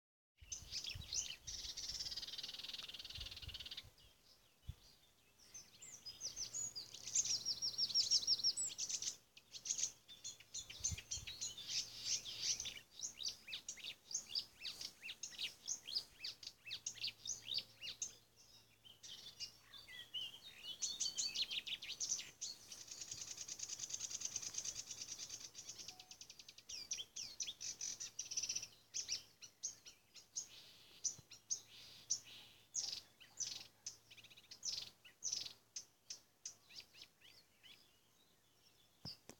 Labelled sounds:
Marsh Warbler (Acrocephalus palustris)
- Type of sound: mimicry/imitation, song
- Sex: male
- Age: adult
- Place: Somerset, England, United Kingdom
- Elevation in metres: 10
- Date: 2020-05-25 00:00
- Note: Singing bird in suitable breeding habitat at undisclosed location. Present for four days